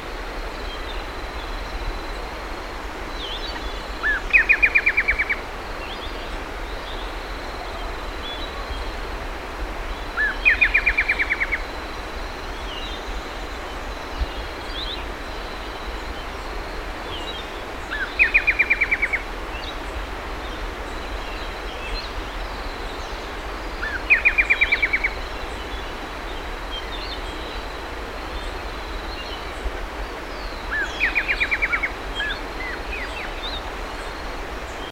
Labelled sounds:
Blackish Antbird (Cercomacroides nigrescens)